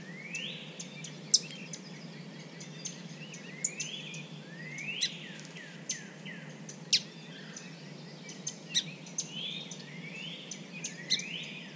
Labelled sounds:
Song Sparrow (Melospiza melodia)